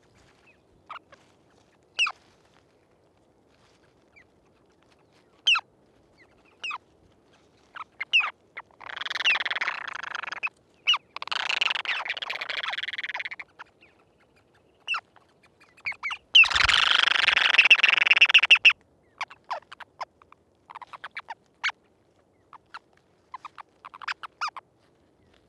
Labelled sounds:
Ruddy Turnstone (Arenaria interpres)
- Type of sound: call